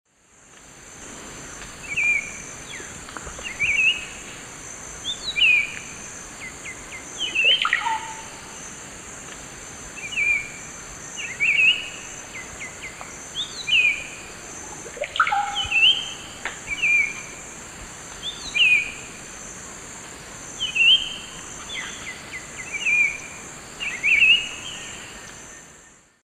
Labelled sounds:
Buff-throated Saltator (Saltator maximus)
- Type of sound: song
- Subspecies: maximus
- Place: Orellana: 'Maxus' road km 37 (27 km SSE Pompeya), Ecuador
- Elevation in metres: 275